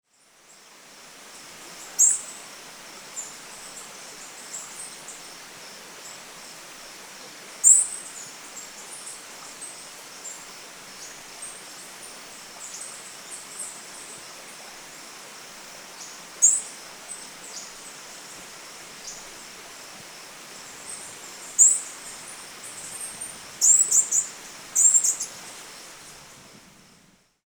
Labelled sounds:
Flame-crested Tanager (Loriotus cristatus)
- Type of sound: chamado
- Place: RPPN Serra Bonita, Camacan-BA, Bahia, Brazil
- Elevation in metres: 900
- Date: 2017-06-24 11:25
- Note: remarks:Fêmea adulta; habitat:Mata Atlântica - altitude; recorder:Sony PCM-M10; microphone:Sennheiser ME-066; volume setting:6.; weather:Nublado